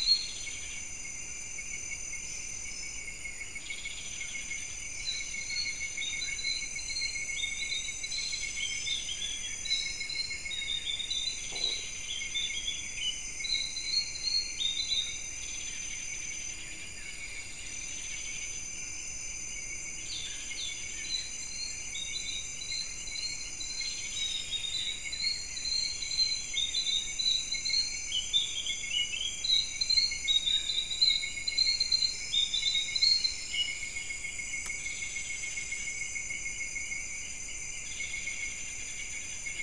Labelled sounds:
Forest Robin (Stiphrornis erythrothorax)
- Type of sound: song